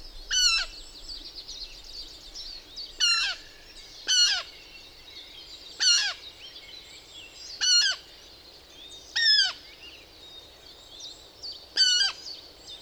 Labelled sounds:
Water Rail (Rallus aquaticus)
- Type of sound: call